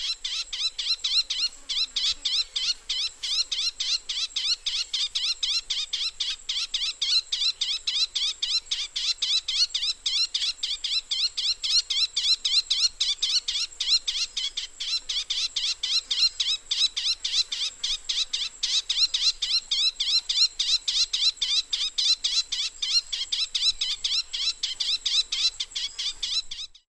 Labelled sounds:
Souimanga Sunbird (Cinnyris sovimanga)
- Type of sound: call